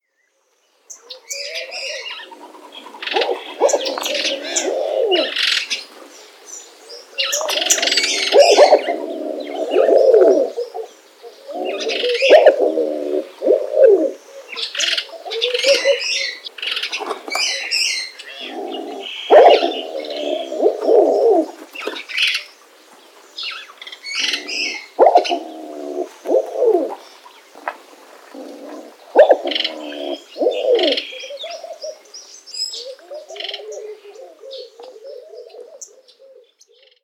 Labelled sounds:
Speckled Pigeon (Columba guinea)
- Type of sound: call
- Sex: male
- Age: adult
- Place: City of Matlosana (near Klerksdorp), Southern DC, North West, South Africa
- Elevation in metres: 1300
- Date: 2020-02-22 07:00
- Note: Bird giving growl-type call while chasing away other doves at feeding spot in suburban garden